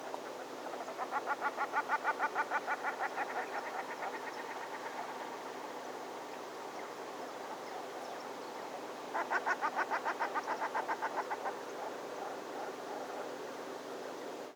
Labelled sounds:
Common Shelduck (Tadorna tadorna)
- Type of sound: call
- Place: Bad Dürkheim (near Bockenheim an der Weinstraße), Rheinland-Pfalz, Germany
- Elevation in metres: 130
- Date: 2020-03-08 10:00